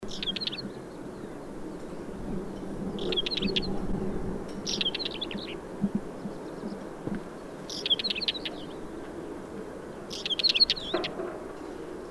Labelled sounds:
Northern Wheatear (Oenanthe oenanthe)
- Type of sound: song
- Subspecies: oenanthe
- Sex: male
- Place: Ozorków, Polska, Poland
- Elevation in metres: 150
- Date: 2010-04-04 11:00
- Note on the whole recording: single male same as XC136651 and XC136652 and XC136653 and XC136654, singing from top of brick stack and roof. Next motive